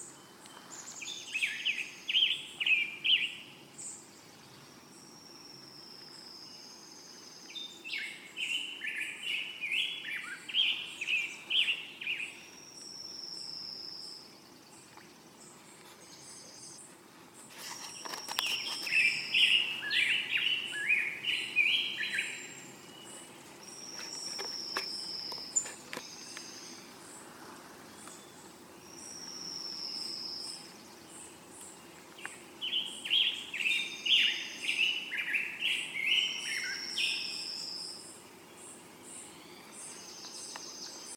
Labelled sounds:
Western Tanager (Piranga ludoviciana)
- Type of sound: song